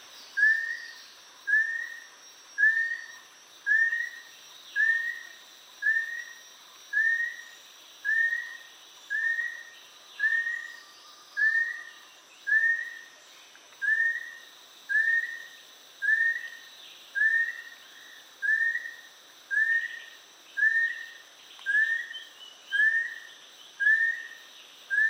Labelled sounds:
Rufous-collared Kingfisher (Actenoides concretus)
- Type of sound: song